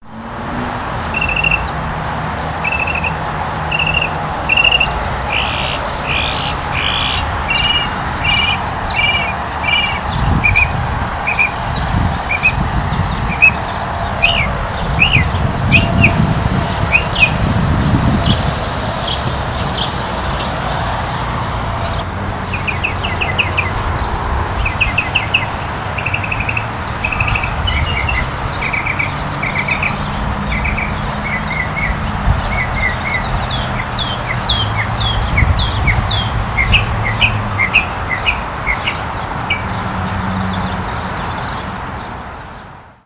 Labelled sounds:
Northern Mockingbird (Mimus polyglottos)
- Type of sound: song
- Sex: male
- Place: San Buenaventura State Park, Ventura, Ventura, California, United States
- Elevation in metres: 0
- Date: 2013-06-20 09:00